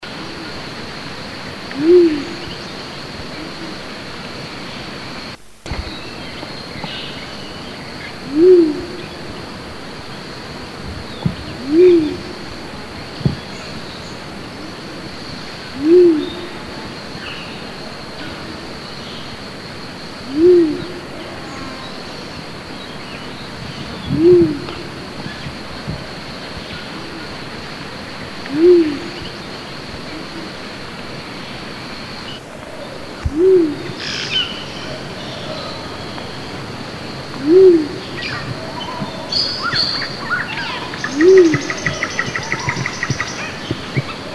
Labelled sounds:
Banded Fruit Dove (Ptilinopus cinctus)
- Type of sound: call
- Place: Bipolo, Timor, Indonesia
- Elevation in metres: 10
- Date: 1999-08-04 07:00